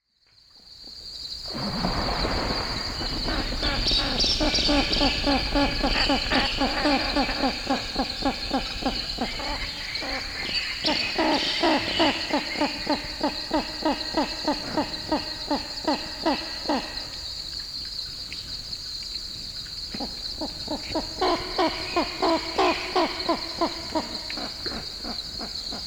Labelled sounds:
Raja Shelduck (Radjah radjah)
- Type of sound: call
- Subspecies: rufitergum
- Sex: female, male
- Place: Twelve Mile Lagoon, Lakefield National Park, Queensland, Australia
- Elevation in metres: 50
- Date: 2018-09-04 03:00
- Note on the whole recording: Variety of rattles, honks and whistling calls from presumably a pair